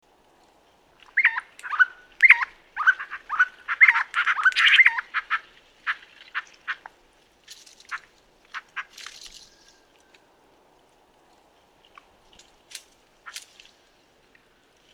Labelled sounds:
Spotted Wren (Campylorhynchus gularis)
- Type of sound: call, song
- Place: Cerro La Bufa, San Sebastián del Oeste, Jalisco, Mexico
- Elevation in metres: 2500
- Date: 2015-05-26 14:00
- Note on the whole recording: song and calls in response to playback from the same bird as in XC265981